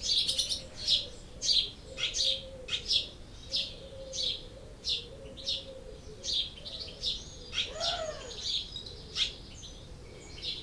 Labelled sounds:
Barn Swallow (Hirundo rustica)
- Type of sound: call